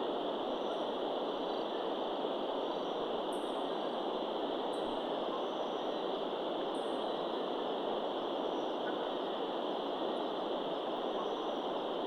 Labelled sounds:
Usambara Eagle-Owl (Bubo vosseleri)
- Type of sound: song